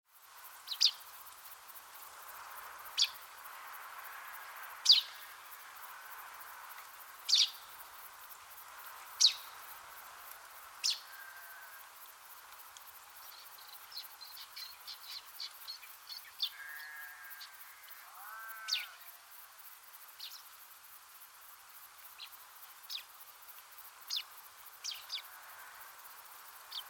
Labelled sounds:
Tawny Pipit (Anthus campestris)
- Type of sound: call
- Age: adult, juvenile
- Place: Općina Pag, Zadarska županija, Croatia
- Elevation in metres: 110
- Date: 2021-08-16 06:00
- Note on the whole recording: Family flock